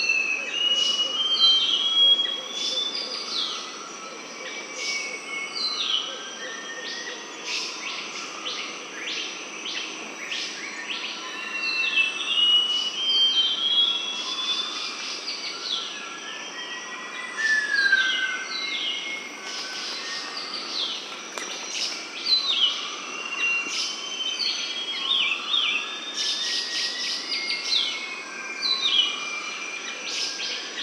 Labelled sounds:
Sunda Frogmouth (Batrachostomus cornutus)
- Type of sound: call